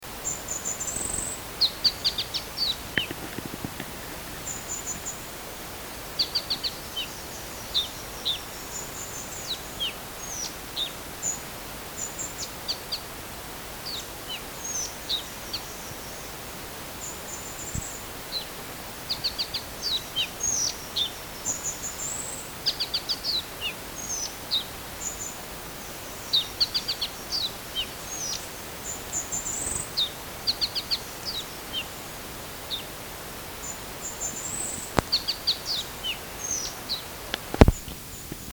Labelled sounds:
Madagascar Magpie-Robin (Copsychus albospecularis)
- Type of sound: song
- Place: Ifaty area, Moramora bungalow complex, Madagascar
- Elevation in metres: 10
- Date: 1993-10-13